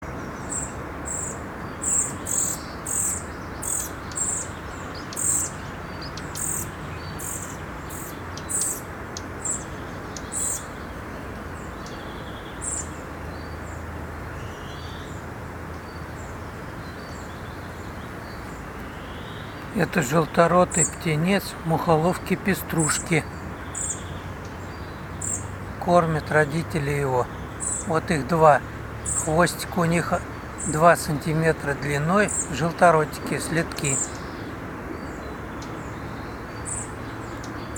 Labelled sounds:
Spotted Flycatcher (Muscicapa striata)
- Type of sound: begging call
- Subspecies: striata
- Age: juvenile
- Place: Cheboksary, gorod Cheboksary, Республика Чувашская - Чувашия, Russian Federation
- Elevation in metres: 190
- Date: 2014-06-17 13:00